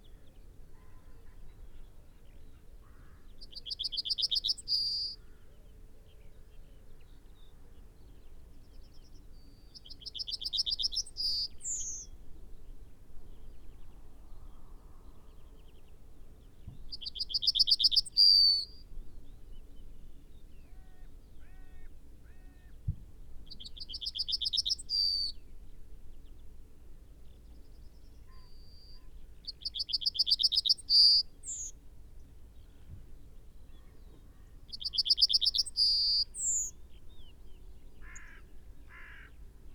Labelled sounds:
Yellowhammer (Emberiza citrinella)
- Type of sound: song